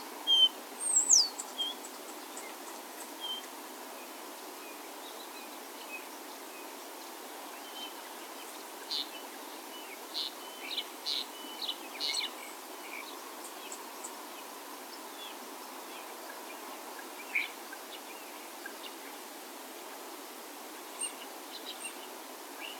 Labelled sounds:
Common Starling (Sturnus vulgaris)